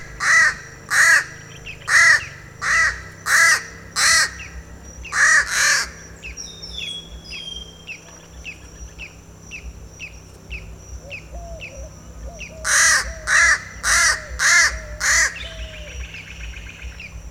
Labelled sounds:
Hispaniolan Palm Crow (Corvus palmarum)
- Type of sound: call
- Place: Lago Enriquillo, Independencia, Dominican Republic
- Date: 2012-03-19